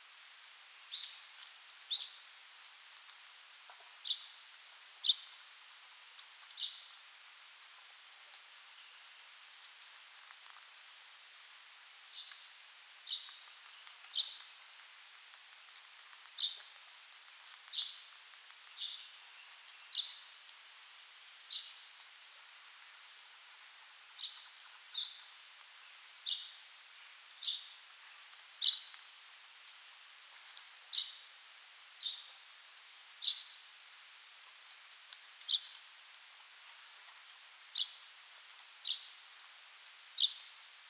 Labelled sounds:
Eurasian Crag Martin (Ptyonoprogne rupestris)